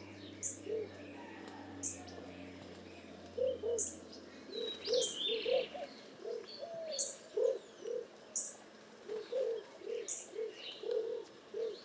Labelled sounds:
Russet-crowned Motmot (Momotus mexicanus)